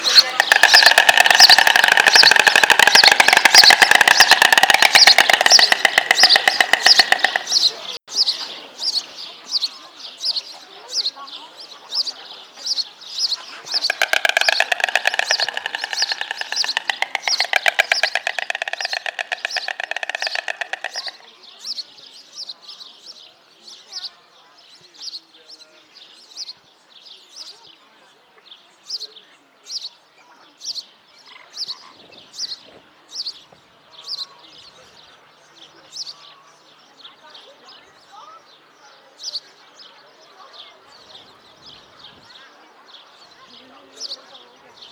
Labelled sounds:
White Stork (Ciconia ciconia)
- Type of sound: bill clappering
- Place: Saintes-Maries-de-la-Mer, Bouches-du-Rhône, Provence-Alpes-Côte d'Azur, France
- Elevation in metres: 0
- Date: 2017-05-26 14:00